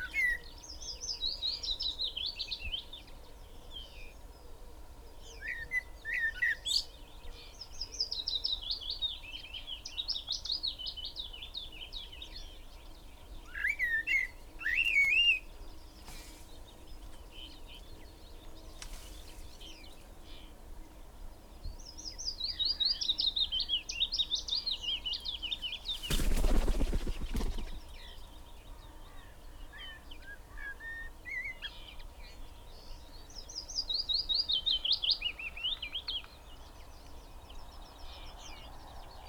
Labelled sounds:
Willow Warbler (Phylloscopus trochilus)
- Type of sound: song